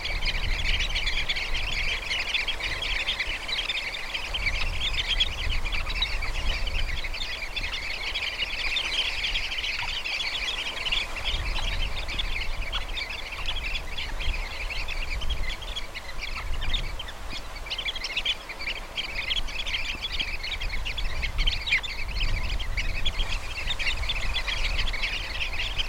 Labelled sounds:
Sanderling (Calidris alba)
- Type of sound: call